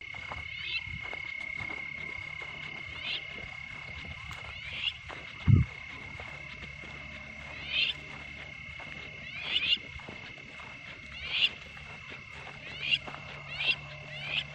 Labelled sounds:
Crowned Lapwing (Vanellus coronatus)
- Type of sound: call, night call
- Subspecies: coronatus
- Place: Mandegee farm, oloitoktok, Kenya
- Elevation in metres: 1500
- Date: 2021-05-07 19:02